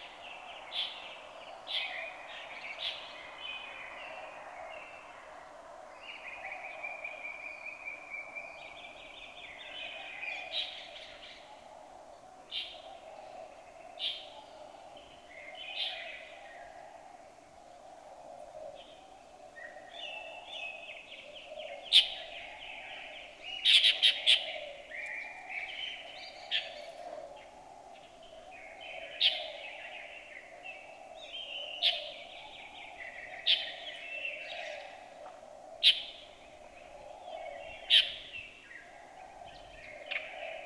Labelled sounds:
Light-vented Bulbul (Pycnonotus sinensis)